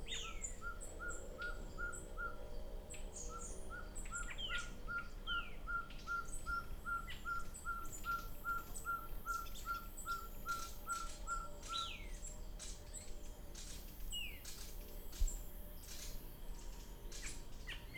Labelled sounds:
Andean Pygmy Owl (Glaucidium jardinii)